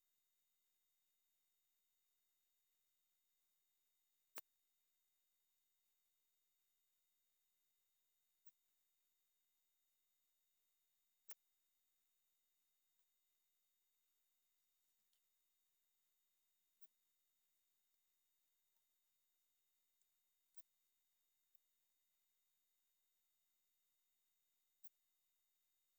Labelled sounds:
Leptophyes boscii
- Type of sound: calling song